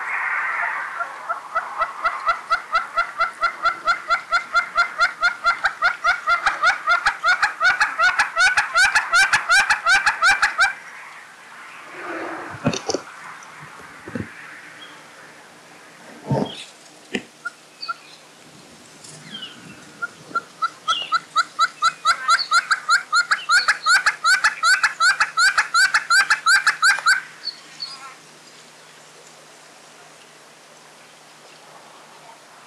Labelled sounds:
Western Red-billed Hornbill (Tockus kempi)
- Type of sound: song